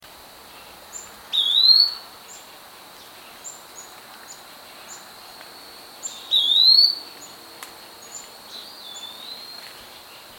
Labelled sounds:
Eastern Wood Pewee (Contopus virens)
- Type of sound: call
- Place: United States Carver Park Reserve, Carver, Minnesota, United States
- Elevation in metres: 300
- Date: 2011-08-28 08:00